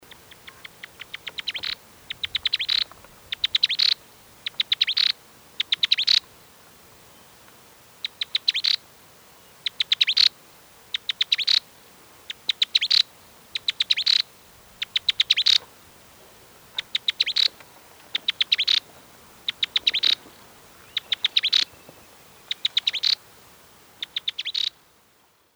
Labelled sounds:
Rufous-sided Pygmy Tyrant (Euscarthmus rufomarginatus)
- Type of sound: call, song
- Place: Guiné, Bahia, Brazil
- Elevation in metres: 1000
- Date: 1999-05-09 13:55
- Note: Grassland ('gerais') near Guiné - after playback - skulking in long grass and occasionally coming up to sing from higher plant